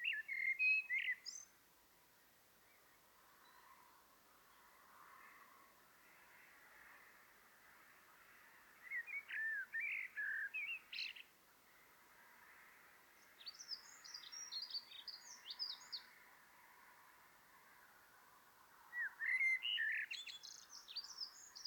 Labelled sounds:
Common Blackbird (Turdus merula)
- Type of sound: song